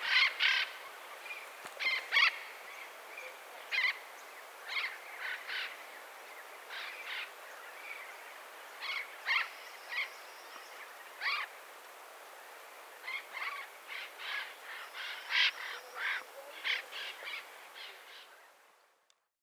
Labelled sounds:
Yellow-eared Parrot (Ognorhynchus icterotis)
- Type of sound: flight call